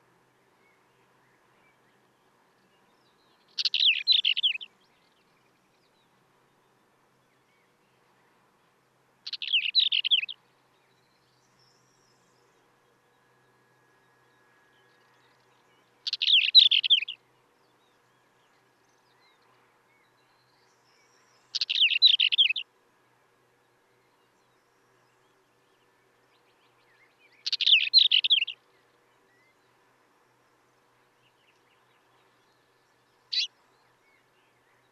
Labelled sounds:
Western Black-eared Wheatear (Oenanthe hispanica)
- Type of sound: song